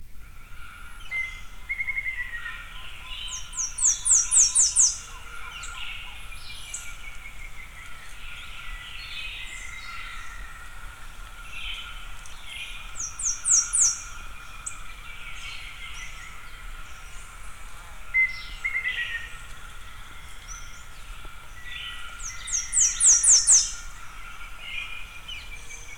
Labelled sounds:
Golden-crowned Warbler (Basileuterus culicivorus)
- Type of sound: song
- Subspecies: cabanisi
- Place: Serrania de San Luis, Falcon, Venezuela
- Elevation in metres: 1000
- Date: 1995-04-30 08:30
- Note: ID certainty 100%. (Archiv. tape 17 side A track 22 seq. A)